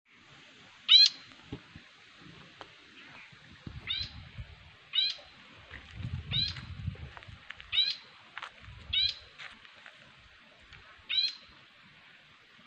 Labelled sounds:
Grey-backed Camaroptera (Camaroptera brevicaudata)
- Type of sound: call
- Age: adult
- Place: Mandegee farm, oloitoktok, Kenya
- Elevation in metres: 1500
- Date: 2020-12-24 09:54
- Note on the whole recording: at the bank of the tsavo river